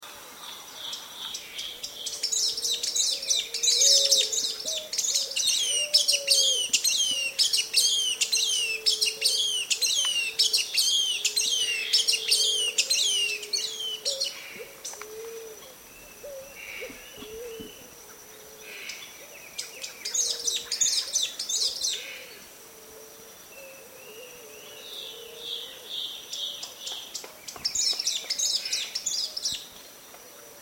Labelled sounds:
Magpie Tanager (Cissopis leverianus)
- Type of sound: call, song
- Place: campo mourao, paraná, Brazil
- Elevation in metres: 630
- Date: 2012-09-01
- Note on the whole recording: bem vista/well seen